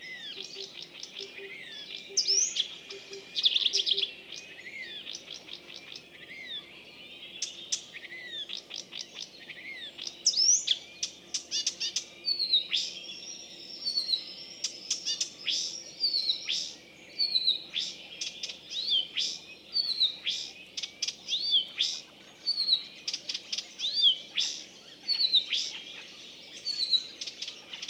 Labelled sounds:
Blyth's Reed Warbler (Acrocephalus dumetorum)
- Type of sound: song
- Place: Mirnoye, Turukhansky District, Krasnoyarsk Krai, Russian Federation
- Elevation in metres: 20
- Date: 2017-06-01 04:00